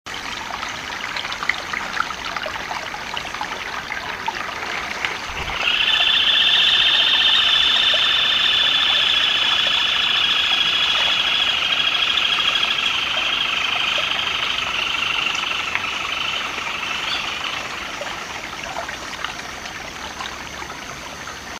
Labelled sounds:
Black-tailed Crake (Zapornia bicolor)
- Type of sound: song
- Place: Doi Inthanon National Park, Tambon Ban Luang, Amphoe Chom Thong, Chang Wat Chiang Mai, Thailand
- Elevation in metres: 1300
- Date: 1985-11-07 17:30
- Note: Trilling song/call. By side of running stream in open grassy areas/parkland. Full call is usually preceded by rasping notes. This recording was first made available on Jelle Scharringa's DVD compilation Birds of Tropical Asia